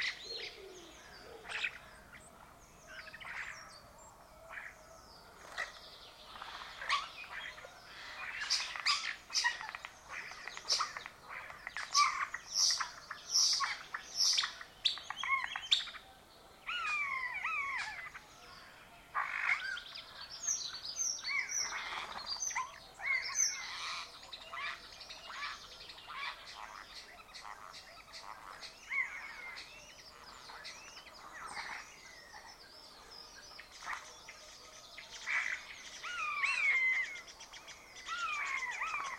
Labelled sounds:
Common Starling (Sturnus vulgaris)
- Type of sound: song